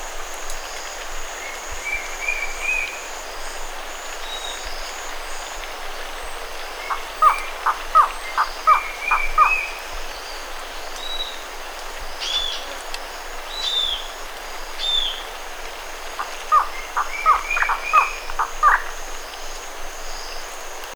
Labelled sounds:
Manu Antbird (Cercomacra manu)
- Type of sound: canto